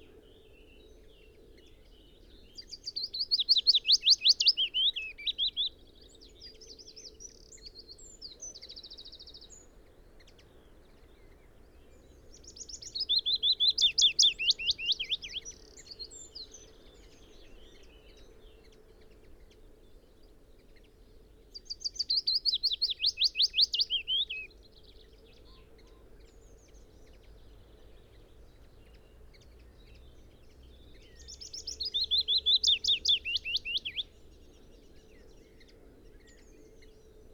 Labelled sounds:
Willow Warbler (Phylloscopus trochilus)
- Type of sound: song